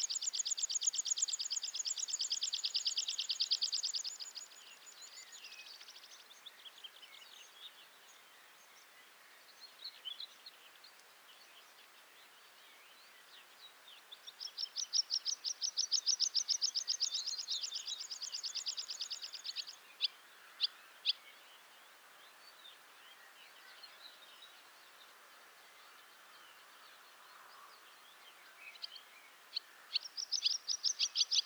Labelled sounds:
Meadow Pipit (Anthus pratensis)
- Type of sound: song